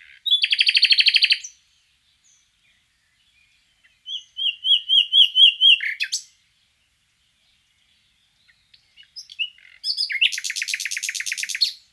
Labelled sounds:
Common Nightingale (Luscinia megarhynchos)
- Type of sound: song